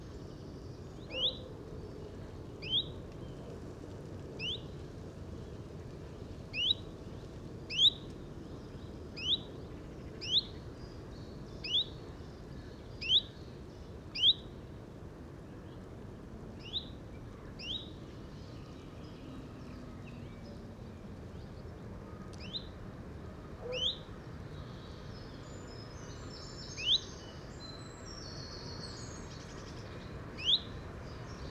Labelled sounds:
Common Chiffchaff (Phylloscopus collybita)
- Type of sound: call, traffic
- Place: Great Britain (near Saint Mellons), Cardiff, Wales, United Kingdom
- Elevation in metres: 10
- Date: 2024-03-30 09:48